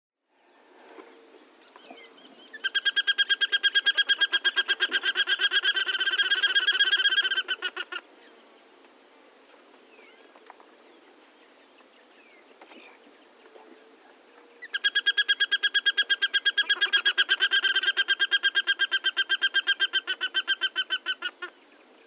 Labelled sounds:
Aplomado Falcon (Falco femoralis)
- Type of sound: alarm call
- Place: La Verde, Estancia El Cutal, Beni Department, Bolivia
- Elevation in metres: 140
- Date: 2016-09-02 16:00
- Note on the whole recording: Alarm calls from two nestlings as we approached the nest in our vehicle. Nest was about 3m up in small leafless tree amid seasonally flooded, sparse palm-strewn campo